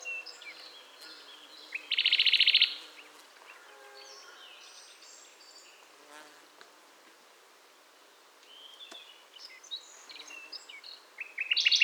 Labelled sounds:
Radde's Warbler (Phylloscopus schwarzi)
- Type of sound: song
- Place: Arkhara, Amurskaya oblast', Russian Federation
- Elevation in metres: 220
- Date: 2010-06-16 10:00
- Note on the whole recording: Edge of birch woodland. Normalised, 12dB HP 1kHz